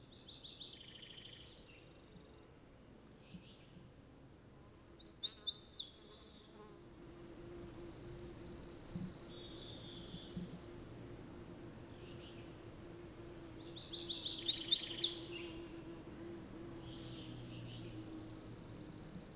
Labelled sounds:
Magnolia Warbler (Setophaga magnolia)
- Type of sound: song